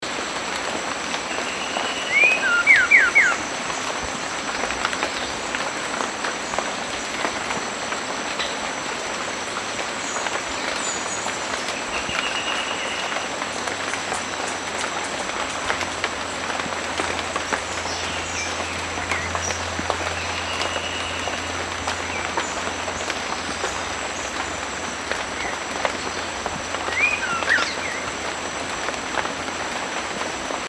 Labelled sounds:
Black-throated Wren (Pheugopedius atrogularis)
- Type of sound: call
- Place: La Selva, Sarapiqui, Heredia, Costa Rica
- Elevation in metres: 70
- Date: 2019-07-19 07:00